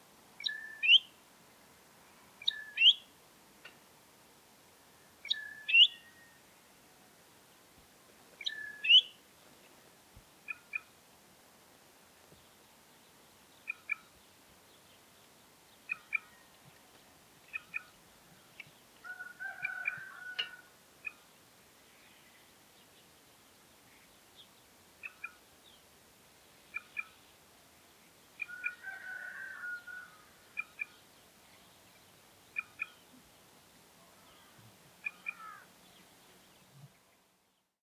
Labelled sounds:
Iberian Grey Shrike (Lanius meridionalis)
- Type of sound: call